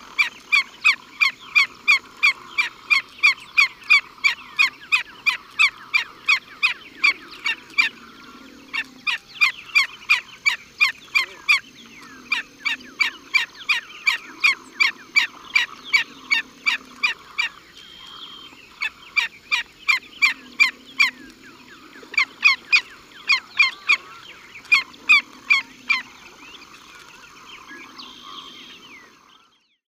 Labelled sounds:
Greater Yellowlegs (Tringa melanoleuca)